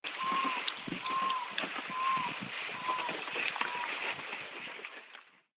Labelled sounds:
African Barred Owlet (Glaucidium capense)
- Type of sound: call
- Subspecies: capense
- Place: Kariega Private Game Reserve, South Africa
- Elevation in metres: 0
- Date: 2007-09-26 20:30
- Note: Calling from dense riverside vegetation